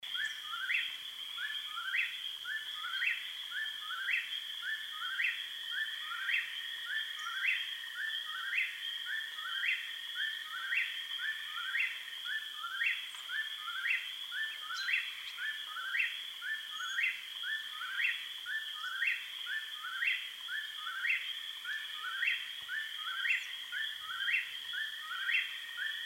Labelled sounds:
Eastern Whip-poor-will (Antrostomus vociferus)
- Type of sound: song
- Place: Tawas Point, Michigan, United States
- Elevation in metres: 180
- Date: 2016-05-21 20:30